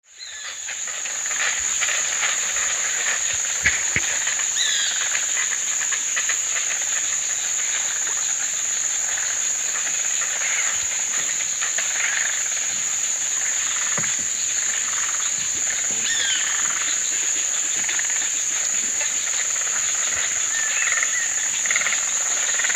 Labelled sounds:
Agami Heron (Agamia agami)
- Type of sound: song
- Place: Orellana Province, Ecuador
- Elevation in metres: 180
- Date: 2018-04-18 12:00
- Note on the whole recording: This is a breeding and nesting colony of Agami Heron in the Yasuní National Park